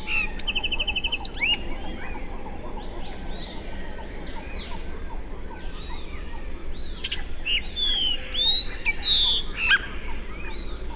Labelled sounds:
Epaulet Oriole (Icterus cayanensis)
- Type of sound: song